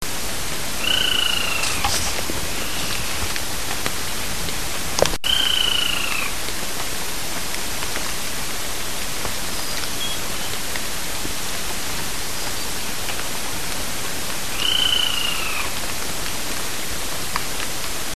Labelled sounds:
Pale-bellied Tapaculo (Scytalopus griseicollis)
- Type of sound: Scolds
- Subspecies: gilesi
- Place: Lepipuerto, Serrania de los Yariguies, Colombia
- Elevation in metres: 2900